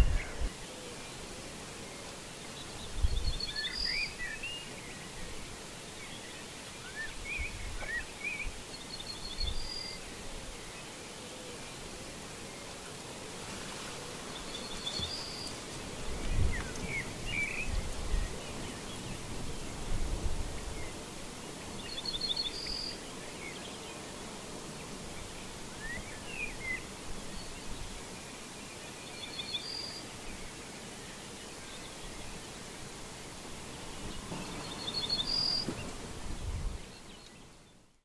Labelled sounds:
Ortolan Bunting (Emberiza hortulana)
- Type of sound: song